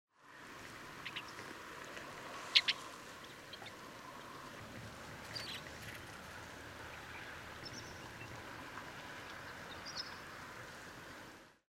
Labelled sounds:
Plain Mountain Finch (Leucosticte nemoricola)
- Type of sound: call
- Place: Er La pass, Qinghai, China
- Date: 2019-07-11 11:00